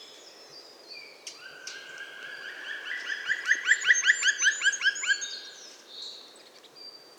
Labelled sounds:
Black Woodpecker (Dryocopus martius)
- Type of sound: song
- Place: Grande-Rivière Château, Jura, Bourgogne-Franche-Comté, France
- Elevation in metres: 1100
- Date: 2021-04-05 07:00